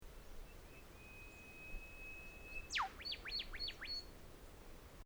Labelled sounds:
Eastern Whipbird (Psophodes olivaceus)
- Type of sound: song
- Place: Australia Royal National Park NSW, Australia
- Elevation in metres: 0
- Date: 2009-12-05 7:30